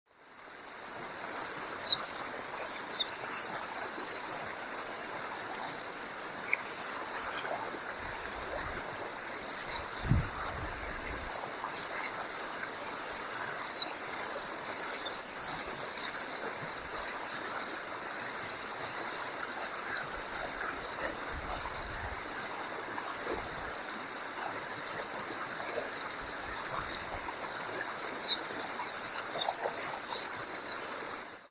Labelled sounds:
Eurasian Wren (Troglodytes troglodytes)
- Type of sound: song
- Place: Arroyo de las Guarramillas, Rascafría, Madrid, Comunidad de Madrid, Spain
- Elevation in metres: 1700
- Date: 2016-06-12 12:30